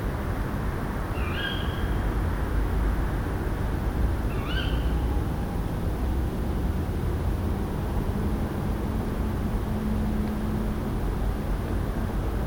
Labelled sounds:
Tawny Owl (Strix aluco)
- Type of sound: call